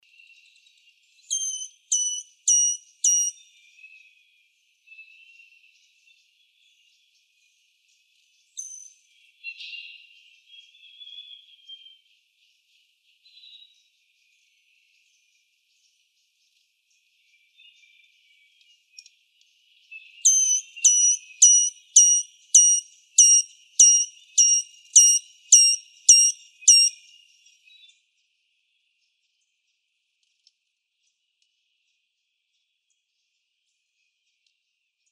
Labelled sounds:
Violet-crowned Hummingbird (Leucolia violiceps)
- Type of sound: song
- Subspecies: ellioti
- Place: Alamos, Sonora, Mexico
- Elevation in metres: 300
- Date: 2014-12-13 06:47